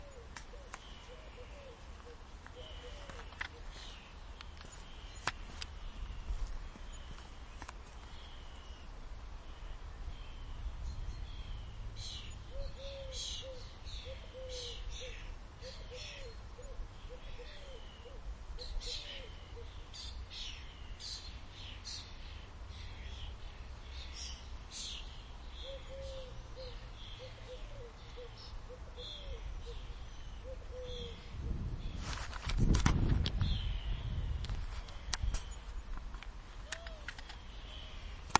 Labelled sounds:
Common Starling (Sturnus vulgaris)
- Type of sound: call, flight call
- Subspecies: vulgaris
- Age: adult
- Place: Gmina Kęty (near Kęty), Powiat oświęcimski, Małopolskie, Poland
- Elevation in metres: 280
- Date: 2021-05-14 13:25